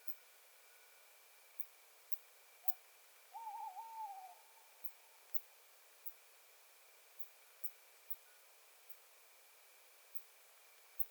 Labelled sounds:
Tawny Owl (Strix aluco)
- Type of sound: song